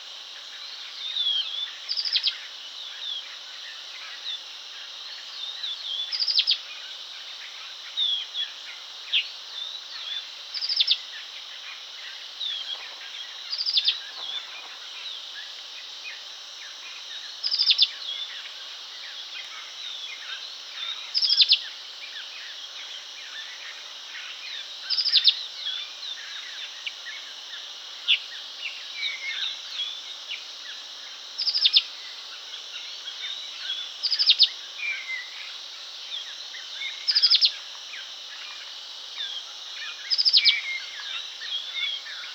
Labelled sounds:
Whiskered Yuhina (Yuhina flavicollis)
- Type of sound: song